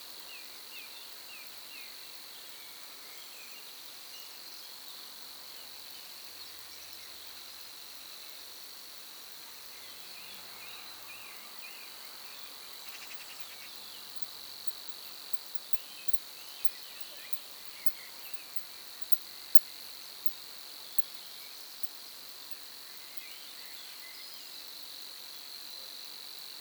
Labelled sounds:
Savi's Warbler (Locustella luscinioides)